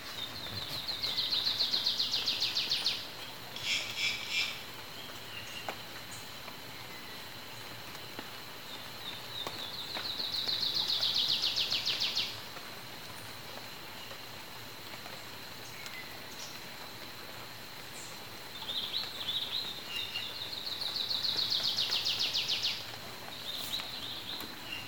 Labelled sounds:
Buff-rumped Warbler (Myiothlypis fulvicauda)
- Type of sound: song
- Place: RNA Arrierito Antioqueño, Anorí, Antioquia, Colombia
- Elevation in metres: 1800
- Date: 2018-03-05 07:15